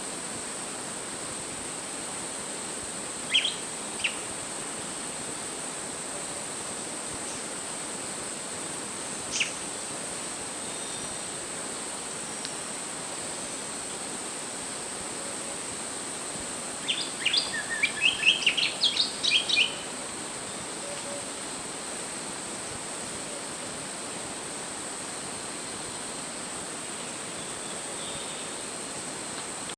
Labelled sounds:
White-bellied Fantail (Rhipidura euryura)
- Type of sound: song